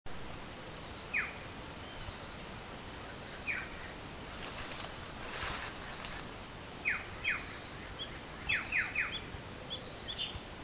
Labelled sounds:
Black-chested Jay (Cyanocorax affinis)
- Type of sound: song
- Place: Coloso, Sucre, Montes de Maria, Colombia
- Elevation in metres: 300
- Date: 2011-08-08 08:00